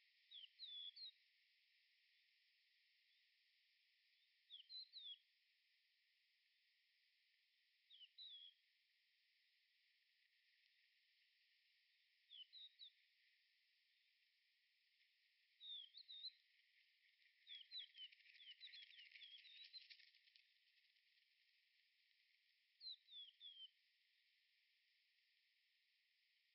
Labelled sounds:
Crested Lark (Galerida cristata)
- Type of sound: call